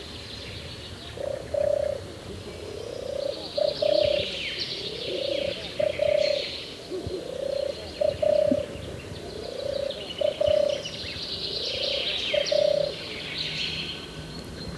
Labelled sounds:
European Turtle Dove (Streptopelia turtur)
- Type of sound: song
- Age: adult
- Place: Akseki, Antalya, Turkey
- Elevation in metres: 1100
- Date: 2023-05-07 09:00